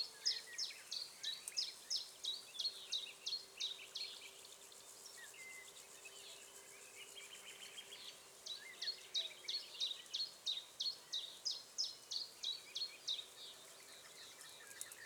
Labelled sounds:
Common Chiffchaff (Phylloscopus collybita)
- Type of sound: song